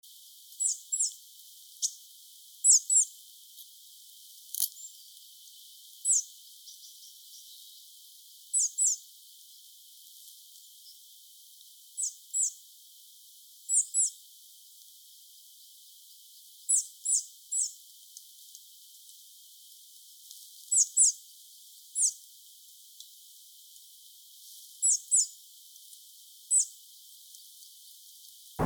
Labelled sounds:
Coal Tit (Periparus ater)
- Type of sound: call
- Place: Cheboksary, gorod Cheboksary, Chuvashskaya Respublika, Russian Federation
- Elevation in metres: 70
- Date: 2014-03-10 11:30